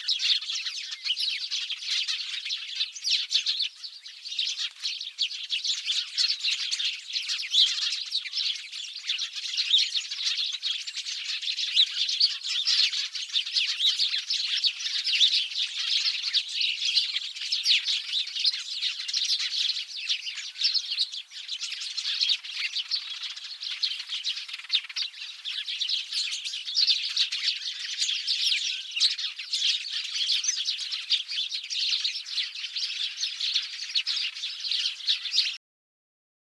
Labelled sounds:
Eurasian Tree Sparrow (Passer montanus)
- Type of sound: song